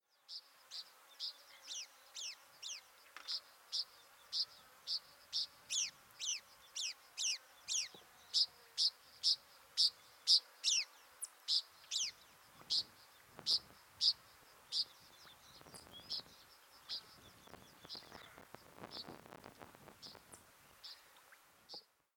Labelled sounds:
Blyth's Pipit (Anthus godlewskii)
- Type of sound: alarm call, flight call
- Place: Hustai Nuruu National Park, Mongolia
- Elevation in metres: 1400
- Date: 2019-07-08 14:00
- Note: Agitation calls and flight calls given by one of several birds, probably with young juveniles hidden nearby. High pass filter at 1000Hz/12db appllied to remove wind hum